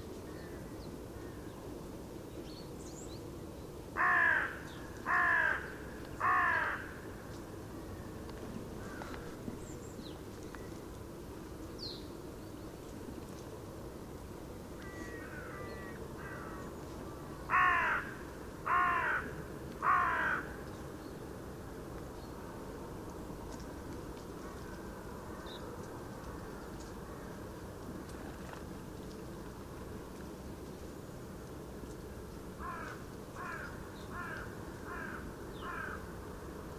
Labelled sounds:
Carrion Crow (Corvus corone)
- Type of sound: call